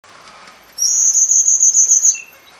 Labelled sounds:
White-throated Hummingbird (Leucochloris albicollis)
- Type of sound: song
- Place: São Francisco de Paula, São Francisco de Paula, Rio Grande do Sul, Brazil
- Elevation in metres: 900
- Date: 2018-03-06 13:04